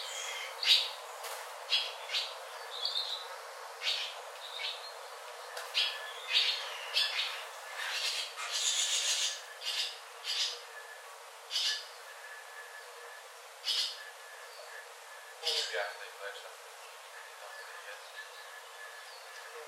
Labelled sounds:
Barn Swallow (Hirundo rustica)